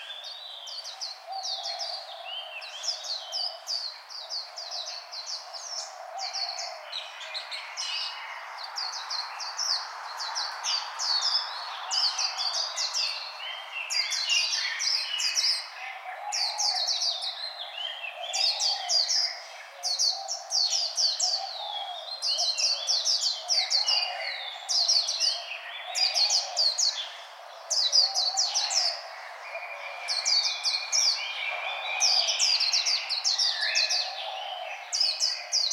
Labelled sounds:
Swinhoe's White-eye (Zosterops simplex)
- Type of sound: dawn song